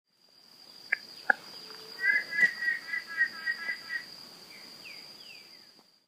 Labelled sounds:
Helmeted Manakin (Antilophia galeata)
- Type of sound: begging call
- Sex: male
- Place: Gameleira de Goiás, Goiás, Brazil
- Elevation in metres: 1100
- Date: 2017-12-28 08:00
- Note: In humid forest edge near an "Cerradão" area. The bird was a male, and it was landing on the canopy of the trees while responding to the playback